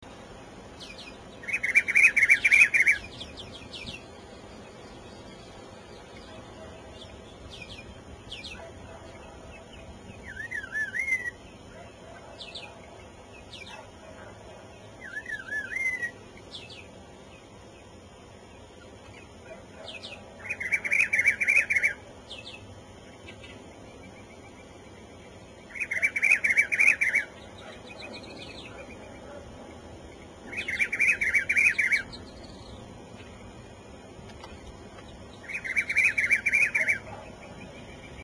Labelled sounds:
Rufous-browed Peppershrike (Cyclarhis gujanensis)
- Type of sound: song
- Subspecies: ochrocephala
- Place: near Minas, Lavalleja, Uruguay
- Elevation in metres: 00
- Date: 2006-08-19 16:15